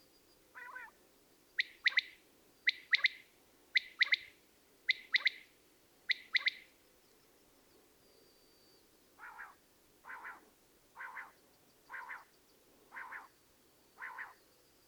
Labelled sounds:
Common Quail (Coturnix coturnix)